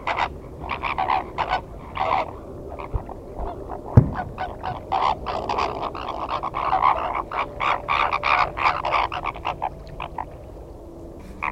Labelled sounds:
Greater Flamingo (Phoenicopterus roseus)
- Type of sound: call